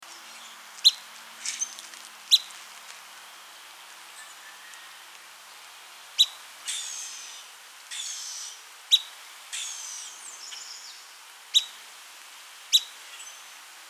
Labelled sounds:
Alder Flycatcher (Empidonax alnorum)
- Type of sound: call
- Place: Lafayette, Boulder County, Colorado, United States
- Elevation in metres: 1600
- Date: 2014-05-17 12:13